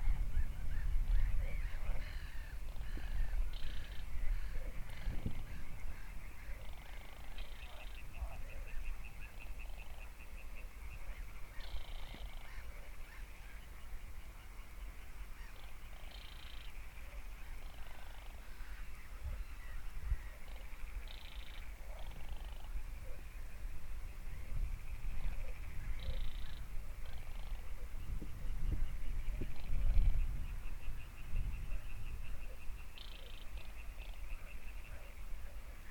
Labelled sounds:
Baillon's Crake (Zapornia pusilla)
- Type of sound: song